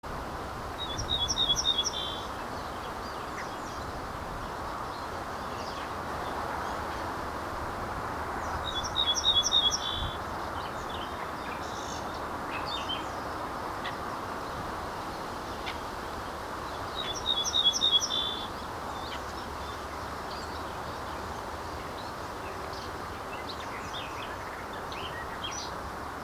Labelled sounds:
Ortolan Bunting (Emberiza hortulana)
- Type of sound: song
- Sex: male
- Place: Cheboksary, gorod Cheboksary, Chuvashia, Russian Federation
- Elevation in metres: 150
- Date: 2015-05-31 11:00